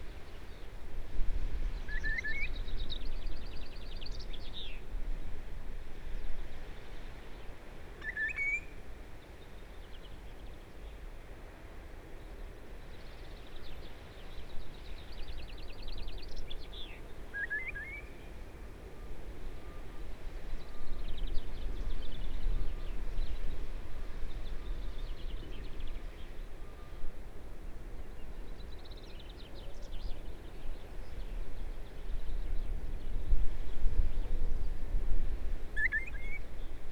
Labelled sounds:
Eurasian Curlew (Numenius arquata)